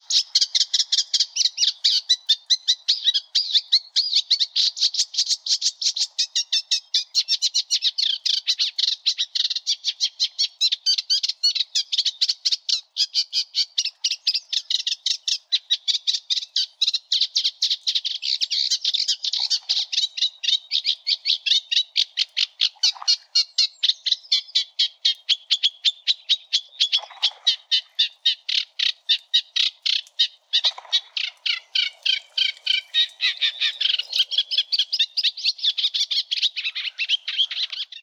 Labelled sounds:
Eurasian Reed Warbler (Acrocephalus scirpaceus)
- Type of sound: song
- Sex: male
- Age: adult
- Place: Tchořovice, Strakonice, Jihočeský kraj, Czech Republic
- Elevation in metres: 460
- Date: 2021-05-08 10:30